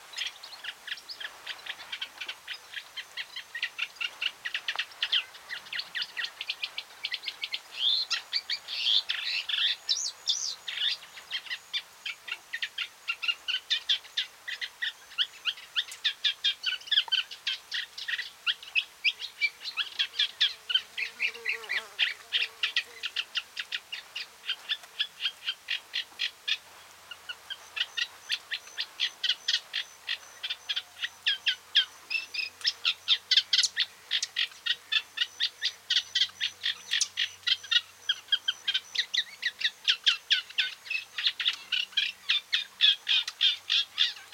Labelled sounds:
Eurasian Reed Warbler (Acrocephalus scirpaceus)
- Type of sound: song